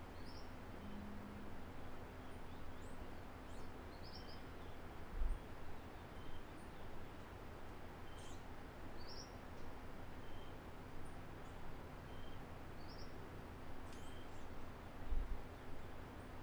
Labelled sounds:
Amazonian Umbrellabird (Cephalopterus ornatus)
- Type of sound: song
- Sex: male
- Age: adult
- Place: Wayra reserve (near La Merced de Jondachi), Cantón Archidona, Napo, Ecuador
- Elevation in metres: 1300
- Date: 2023-09-26 07:00
- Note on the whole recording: A possible lek in a dense secondary forest, too distant to get good cuts. Long intervals (31.2–51.6 s) between booming notes